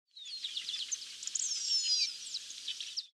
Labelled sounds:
Yellowish Pipit (Anthus lutescens)
- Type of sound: song
- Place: Lake south of Santa Laura pass, Salta, Argentina
- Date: 2013-10-15 16:00